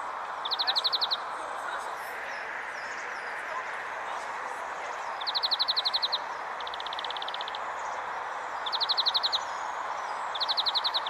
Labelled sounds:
European Greenfinch (Chloris chloris)
- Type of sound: song